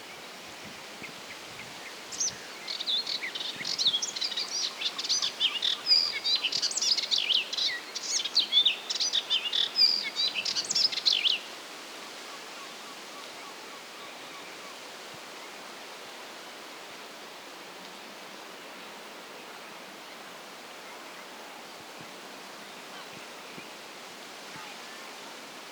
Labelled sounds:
Melodious Warbler (Hippolais polyglotta)
- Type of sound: song
- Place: Rosolina, Provincia di Rovigo, Veneto, Italy
- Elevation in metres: 0
- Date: 2017-05-07 06:56